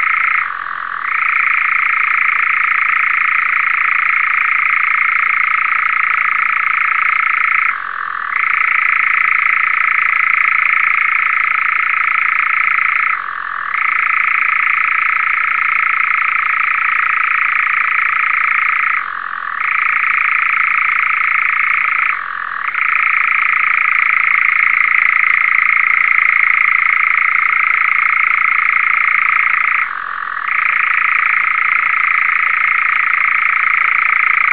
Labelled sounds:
European Nightjar (Caprimulgus europaeus)
- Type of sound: song